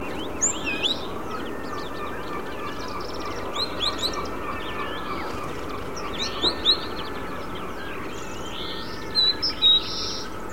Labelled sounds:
Great Tit (Parus major)
- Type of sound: call, song
- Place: Straumsbukta SNI, Norway
- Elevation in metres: 25
- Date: 2012-01-21 12:00